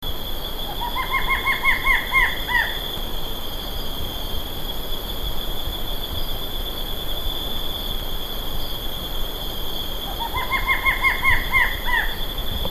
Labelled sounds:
Koepcke's Screech Owl (Megascops koepckeae)
- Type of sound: song
- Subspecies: koepckeae
- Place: Otuzco, Otuzco, La Libertad Region, Peru
- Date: 2008-09-30 21:30
- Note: This is another recording I found from the same bird identified as Megascops k. koepckeae that is under discussion (reference: XC127647). The bird was seen alone perched close to me at the same surroundings as described for the XC127647 recording